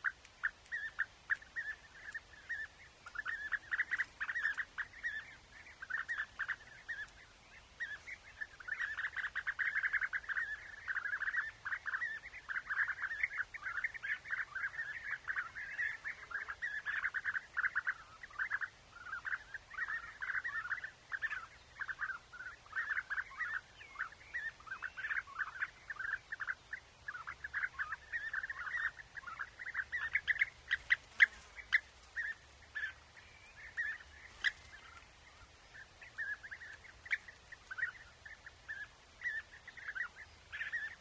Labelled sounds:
European Bee-eater (Merops apiaster)